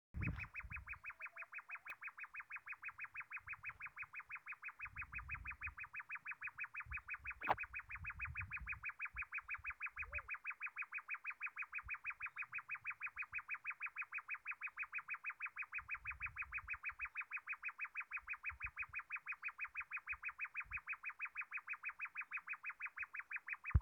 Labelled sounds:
Slender-tailed Nightjar (Caprimulgus clarus)
- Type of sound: song
- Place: kwakilusu, oloitoktok, Kenya
- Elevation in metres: 1400
- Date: 2017-10-25 18:39
- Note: a bird singing at dusk